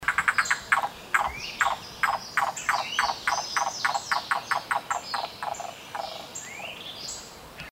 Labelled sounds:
Yellow-billed Cuckoo (Coccyzus americanus)
- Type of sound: song
- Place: Cross Mountain, Norris, Tenessee, United States
- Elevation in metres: 700
- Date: 2012-04-29
- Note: from a very cooperative bird, first lured in with playback, that we spent about 45 minutes with taking pictures and from time to time it would sing or call